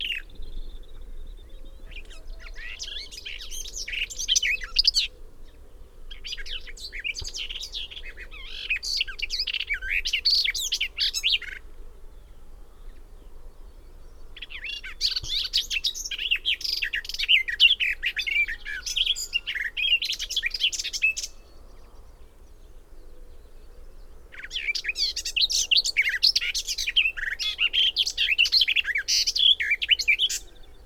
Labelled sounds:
Garden Warbler (Sylvia borin)
- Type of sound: song
- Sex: male
- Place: Ryedale District (near Helperthorpe), North Yorkshire, England, United Kingdom
- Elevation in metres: 80
- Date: 2011-05-21 06:32